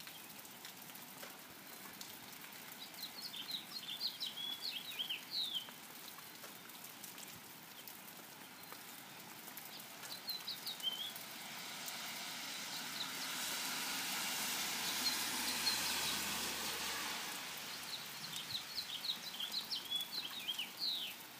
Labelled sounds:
House Finch (Haemorhous mexicanus)